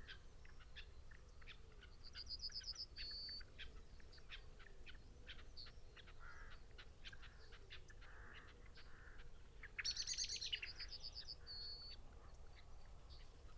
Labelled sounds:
Red-legged Partridge (Alectoris rufa)
- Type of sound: call